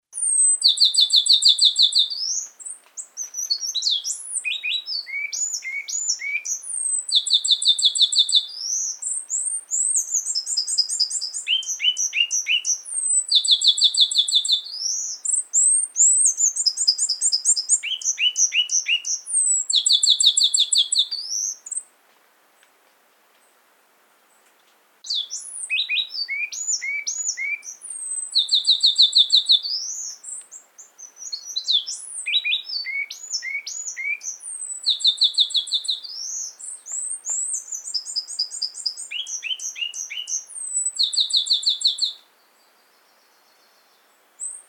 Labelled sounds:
White-rimmed Brushfinch (Atlapetes leucopis)
- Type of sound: song
- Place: Guacamayos Ridge, Napo, Ecuador
- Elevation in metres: 2150
- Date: 2001-08-23 07:30